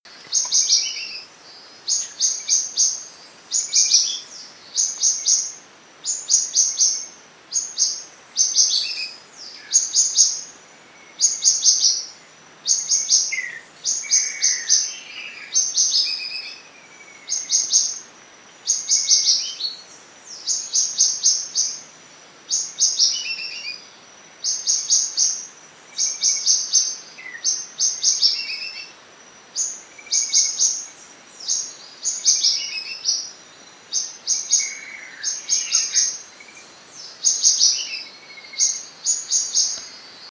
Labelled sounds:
Plain Xenops (Xenops minutus)
- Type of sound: song
- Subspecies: alagoanus
- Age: adult
- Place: ESEC de Murici, Murici-AL, Alagoas, Brazil
- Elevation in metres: 600
- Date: 2022-01-11 13:27